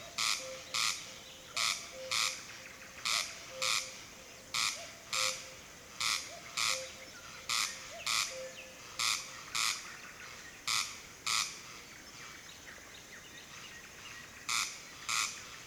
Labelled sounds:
Corn Crake (Crex crex)
- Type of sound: song